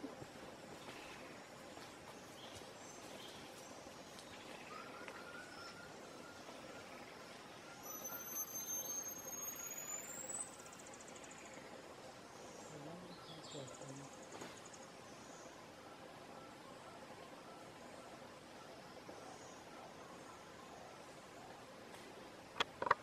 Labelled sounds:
Orange-breasted Fruiteater (Pipreola jucunda)